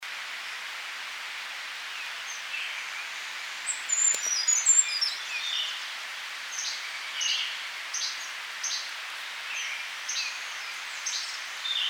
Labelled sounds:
Brown Creeper (Certhia americana)
- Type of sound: song
- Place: S of Old Mine Rd X Millbrook Rd, Delaware Water Gap area, Warren Co., NJ, United States
- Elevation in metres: 130
- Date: 2012-05-18 11:55
- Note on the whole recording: Response to playback from a bird between 8-10m up, in hemlock glen. Sings while hitching up trunks and branches, and flew to new trees periodically